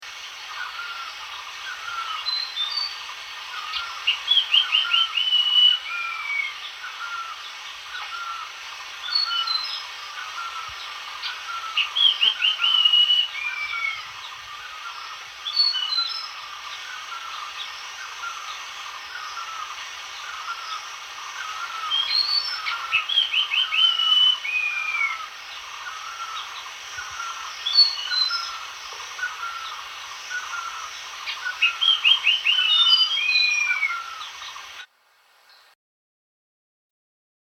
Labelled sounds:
Rufous-headed Parrotbill (Psittiparus bakeri)
- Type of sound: song
- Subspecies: bakeri
- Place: Namdapha, India